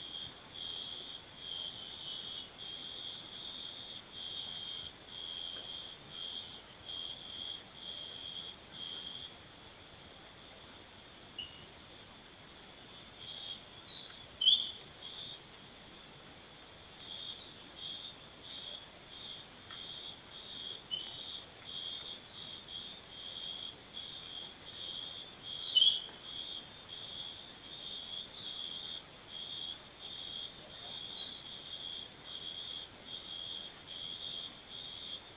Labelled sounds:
Scale-crested Pygmy Tyrant (Lophotriccus pileatus)
- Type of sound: call